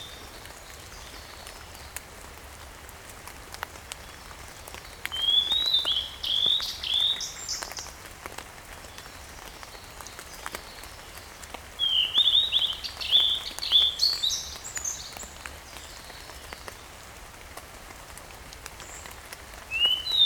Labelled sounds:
Blue-and-white Flycatcher (Cyanoptila cyanomelana)
- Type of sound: song